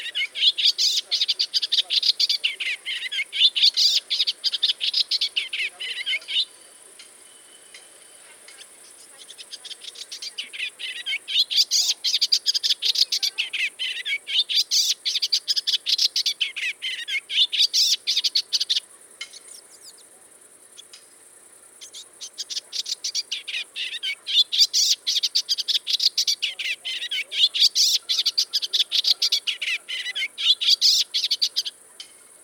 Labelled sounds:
Eastern Olivaceous Warbler (Iduna pallida)
- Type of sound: song